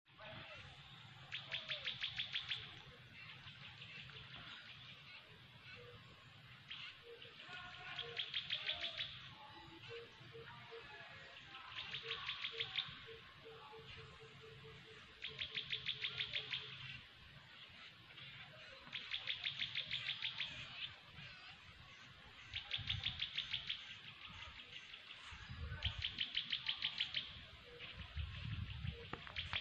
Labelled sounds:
Grey-backed Camaroptera (Camaroptera brevicaudata)
- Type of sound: song
- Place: Mandegee farm, oloitoktok, Kenya
- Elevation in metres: 1500
- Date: 2021-12-19 10:20